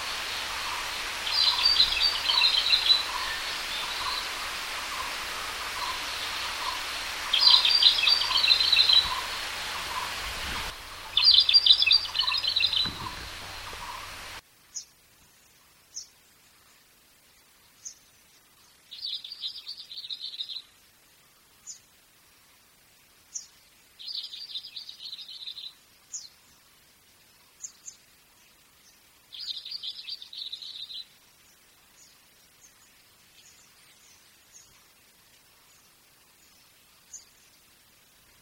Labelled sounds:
Cream-striped Bulbul (Hemixos leucogrammicus)
- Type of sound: song